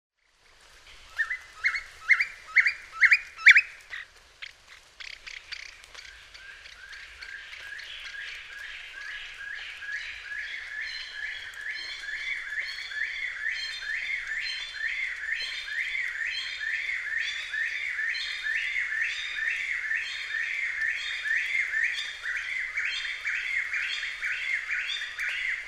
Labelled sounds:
Nahan's Partridge (Ptilopachus nahani)